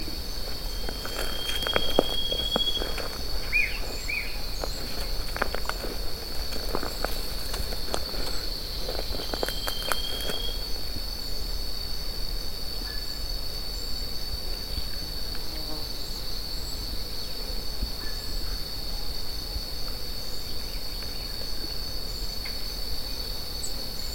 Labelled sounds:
Trilling Cisticola (Cisticola woosnami)
- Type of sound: song
- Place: Chembe Bird Sanctuary, near Kalulushi, Copperbelt, Zambia
- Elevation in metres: 1200
- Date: 2013-11-01 13:00
- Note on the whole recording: ID based on comparisons with other recordings on XC